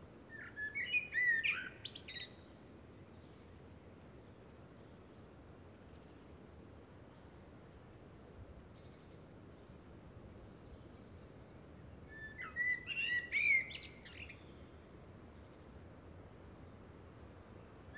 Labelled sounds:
Common Blackbird (Turdus merula)
- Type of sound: song